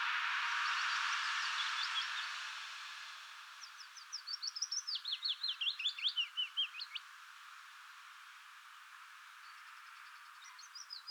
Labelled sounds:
Willow Warbler (Phylloscopus trochilus)
- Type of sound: song